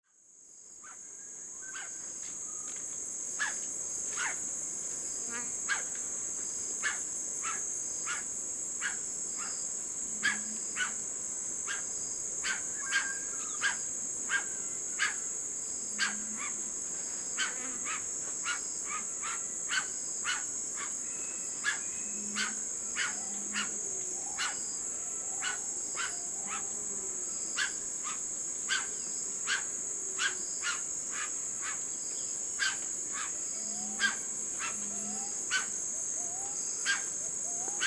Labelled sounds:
White-streaked Friarbird (Melitograis gilolensis)
- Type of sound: call
- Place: Lolobata National Park, Binagara Halmahera, Indonesia
- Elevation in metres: 190
- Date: 2015-01-04 16:53